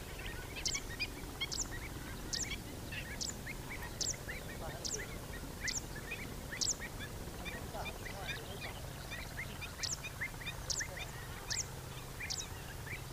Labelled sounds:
Zitting Cisticola (Cisticola juncidis)
- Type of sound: song